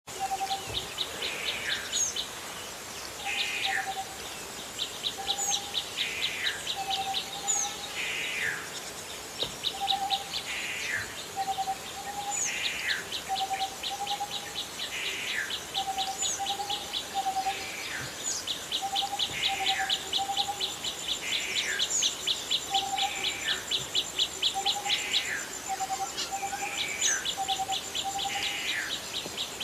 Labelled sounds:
Tropical Boubou (Laniarius major)
- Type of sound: call, song
- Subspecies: ambiguus
- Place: Castle Forest Lodge, Mount Kenya Forest, Kirinyaga County, Kenya
- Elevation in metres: 2100
- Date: 2022-12-14 08:57
- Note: Birds calling from undergrowth at edge of glade in montane forest. At least 3 Tropical Boubous involved. Recording amplified using Audacity